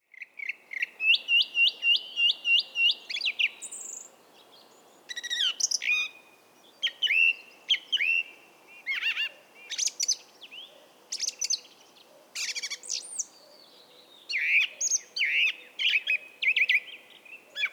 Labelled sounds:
Song Thrush (Turdus philomelos)
- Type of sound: song
- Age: adult
- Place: Gmina Wyry (near Gostyn), Mikołów County, Silesian Voivodeship, Poland
- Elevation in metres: 240
- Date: 2022-06-06 21:00